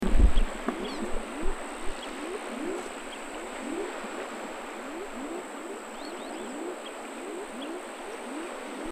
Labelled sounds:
Collared Plover (Charadrius collaris)
- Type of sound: call
- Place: PARNA da Lagoa do Peixe, Tavares, Rio Grande do Sul, Brazil
- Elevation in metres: 0
- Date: 2013-01-09 09:00